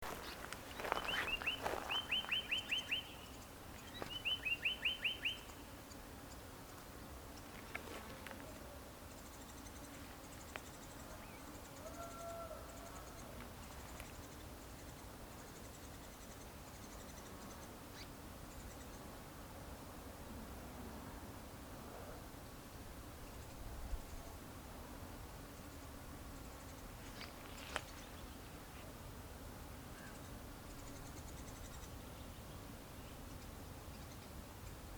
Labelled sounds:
African Paradise Flycatcher (Terpsiphone viridis)
- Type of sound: call, song
- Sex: male
- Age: adult
- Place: Tanomah, Tanomah, Aseer Province, Saudi Arabia
- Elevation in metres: 2300
- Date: 2020-07-09 17:00